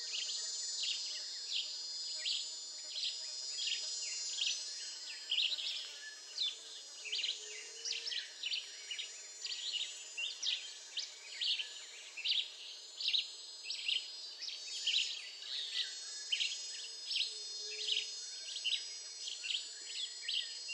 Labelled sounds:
Yellow-green Vireo (Vireo flavoviridis)
- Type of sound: song